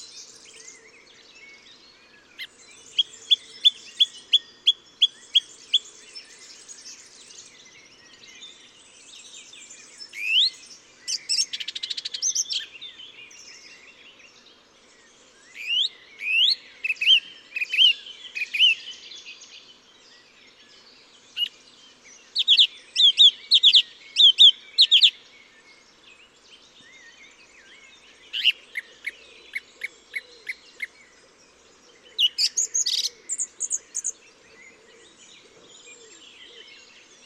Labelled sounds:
Song Thrush (Turdus philomelos)
- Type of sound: song